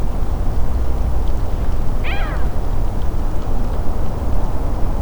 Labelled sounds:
Mediterranean Gull (Ichthyaetus melanocephalus)
- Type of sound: nocturnal flight call
- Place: Arrondissement de Tulle (near Tulle), Corrèze, Nouvelle-Aquitaine, France
- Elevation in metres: 320
- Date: 2024-03-06 00:05
- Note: Bonjour, Je n'arrive pas à déterminer ce cri enregistré à 00h05 cet nuit. Merci d'avance pour votre aide. Pierre